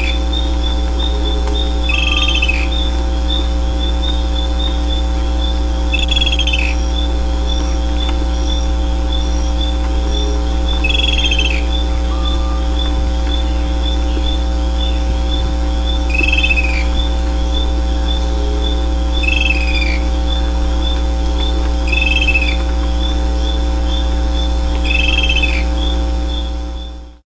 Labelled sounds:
White-bellied Pygmy Tyrant (Myiornis albiventris)
- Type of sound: song?